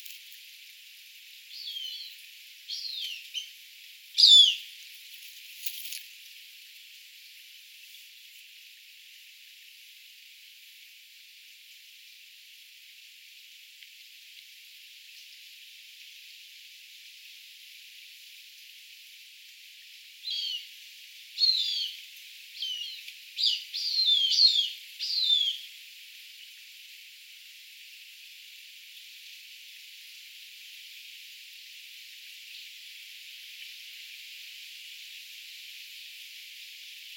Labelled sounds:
Cooper's Hawk (Accipiter cooperii)
- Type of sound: call